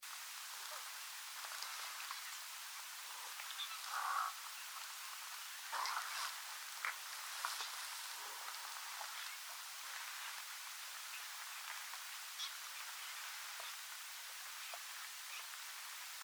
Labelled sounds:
Trumpeter Finch (Bucanetes githagineus)
- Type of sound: call
- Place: Atek Canyon, Be'er Sheva, South District, Israel
- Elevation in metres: 360
- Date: 2023-01-09 12:00